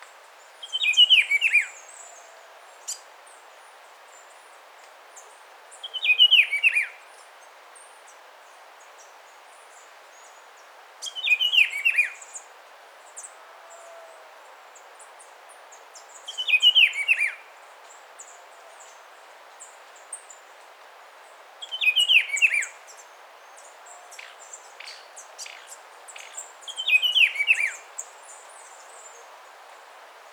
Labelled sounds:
Black-billed Peppershrike (Cyclarhis nigrirostris)
- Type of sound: song
- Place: Ibague, Tolima, Corregimiento de Juntas, Reserva Forestal El Palmar, Colombia
- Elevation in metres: 2600
- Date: 2020-08-18 11:00